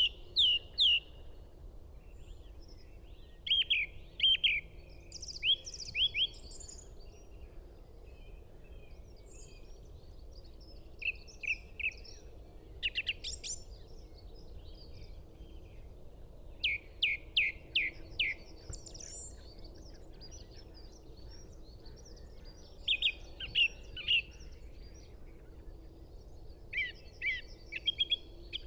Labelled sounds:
Song Thrush (Turdus philomelos)
- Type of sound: song